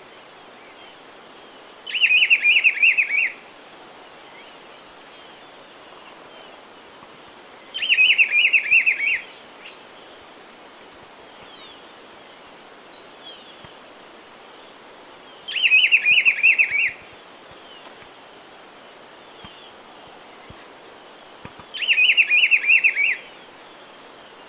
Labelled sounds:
Bar-winged Wren-Babbler (Spelaeornis troglodytoides)
- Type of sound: song